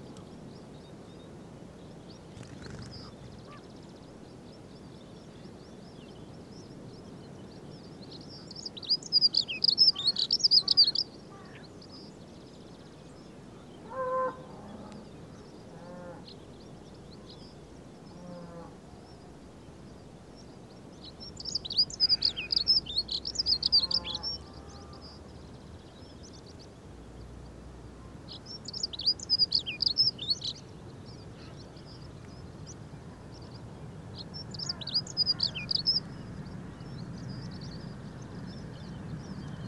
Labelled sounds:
Dunnock (Prunella modularis)
- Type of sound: song